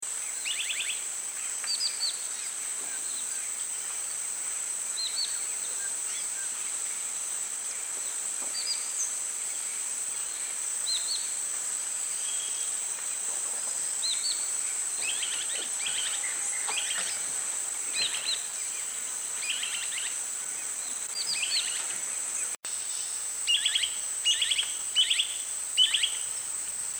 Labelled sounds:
Yellow-throated Flycatcher (Conopias parvus)
- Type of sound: song
- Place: Manaus. INPA tower on ZF-2, Brazil
- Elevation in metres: 110
- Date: 1998-12-14 17:05